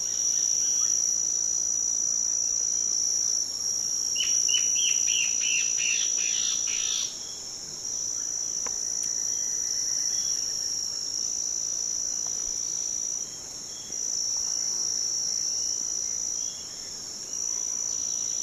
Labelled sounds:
Peruvian Warbling Antbird (Hypocnemis peruviana)
- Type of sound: song